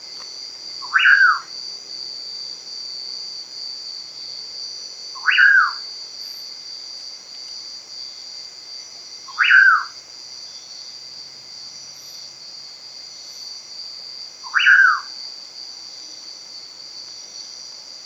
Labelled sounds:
Pauraque (Nyctidromus albicollis)
- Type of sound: song
- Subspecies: albicollis
- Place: Naranjito, Provincia de Puntarenas, Costa Rica
- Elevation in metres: 260
- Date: 2018-12-19 18:17
- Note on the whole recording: Natural vocalization of two Pauraque Recorded using Nokia Lumia 635 with Audio Recorder HiFi app; edited with Audacity: high- and low-pass filter, noise reduction, volume amplification